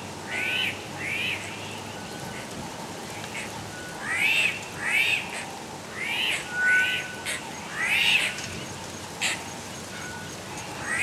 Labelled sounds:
Tropical Boubou (Laniarius major)
- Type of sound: call